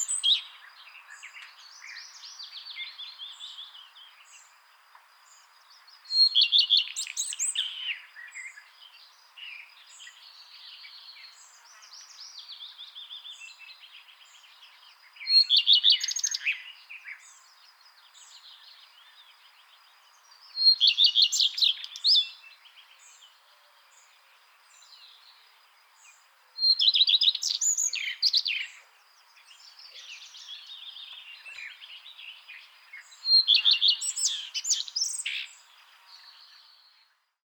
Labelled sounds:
Common Redstart (Phoenicurus phoenicurus)
- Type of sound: song